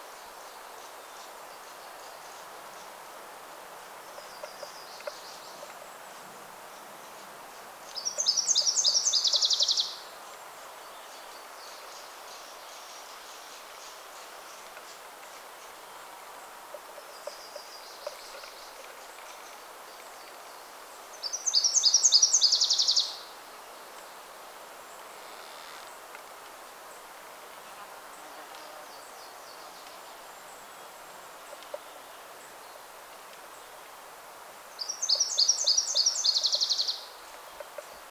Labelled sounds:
Nashville Warbler (Leiothlypis ruficapilla)
- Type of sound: song